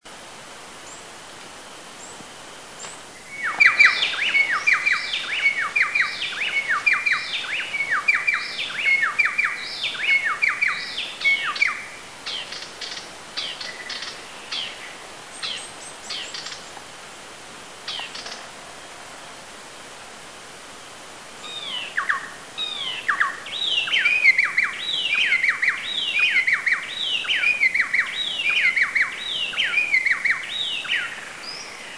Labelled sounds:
Moustached Wren (Pheugopedius genibarbis)
- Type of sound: song
- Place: Brazil Pernambuco, Igarassu, Usina São José, Brazil
- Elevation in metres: 4
- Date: 2005-10-10